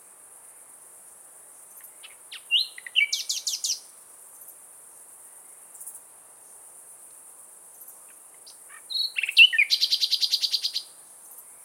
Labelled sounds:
Common Nightingale (Luscinia megarhynchos)
- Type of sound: song